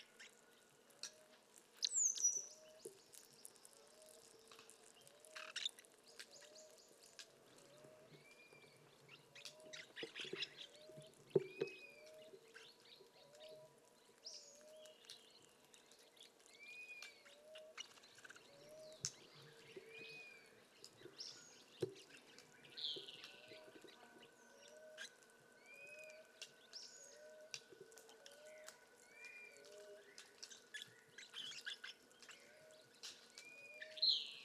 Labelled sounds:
Mexican Parrotlet (Forpus cyanopygius)
- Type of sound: call